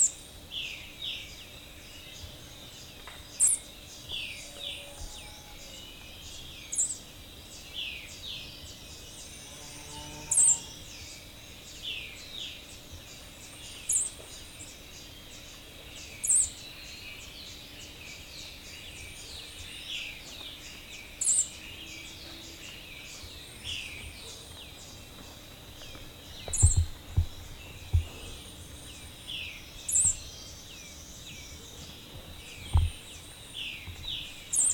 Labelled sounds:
Beryl-spangled Tanager (Tangara nigroviridis)